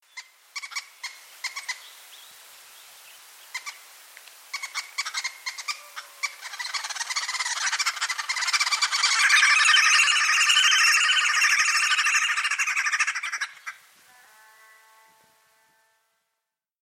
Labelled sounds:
Green Wood Hoopoe (Phoeniculus purpureus)
- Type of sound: call
- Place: Port Alfred, Eastern Cape, South Africa
- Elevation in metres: 0
- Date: 2016-07-07 11:09